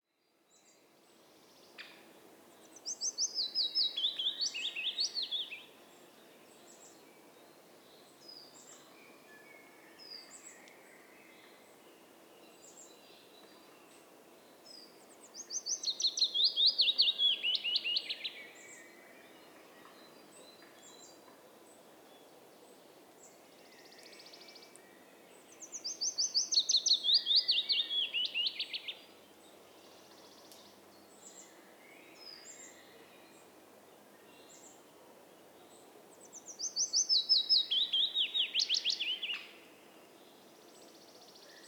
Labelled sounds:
Willow Warbler (Phylloscopus trochilus)
- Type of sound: song
- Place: Gmina Wyry (near Wyry), Powiat mikołowski, Śląskie, Poland
- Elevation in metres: 260
- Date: 2021-05-08 18:05